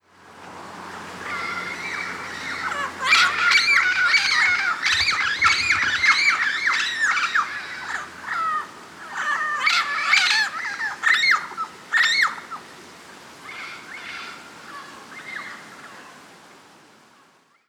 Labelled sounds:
Yellow-headed Amazon (Amazona oratrix)
- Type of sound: call
- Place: Stuttgart, Unterer Schlossgarten, Baden-Württemberg, Germany
- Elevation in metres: 220
- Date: 2018-07-15 07:16
- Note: I can't remember who exactly is calling, but definitely a Yellow-headed Amazon... . "Swabian" Yellow-headed Amazon (Amazona oratrix) in Stuttgart / Germany